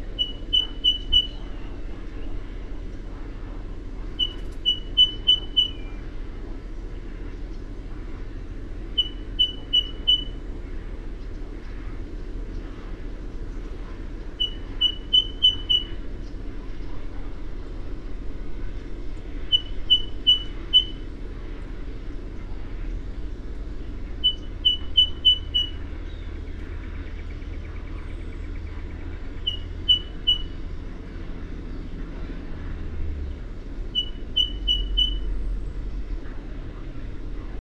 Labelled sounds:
Eastern Yellow Robin (Eopsaltria australis)
- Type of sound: song